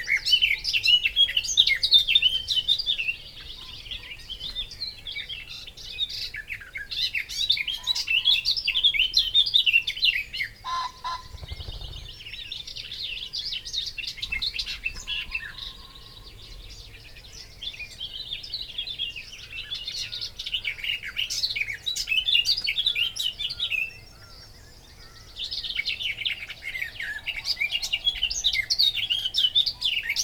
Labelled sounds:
Garden Warbler (Sylvia borin)
- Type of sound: song